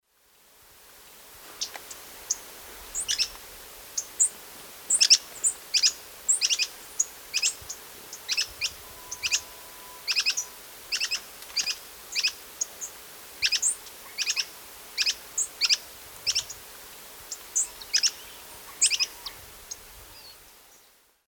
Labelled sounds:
Line-cheeked Spinetail (Cranioleuca antisiensis)
- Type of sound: call
- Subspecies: antisiensis
- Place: Loja: Cerro Colambo, Ecuador
- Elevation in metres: 2300